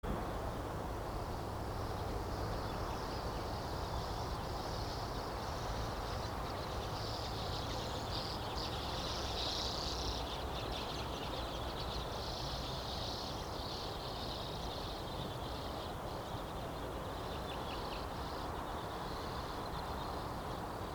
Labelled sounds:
Common Redpoll (Acanthis flammea)
- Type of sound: call, song
- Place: Noyabrsk, Gorod Noyabr'sk, Yamalo-Nenetskiy, Russian Federation
- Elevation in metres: 100
- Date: 2018-05-28 08:00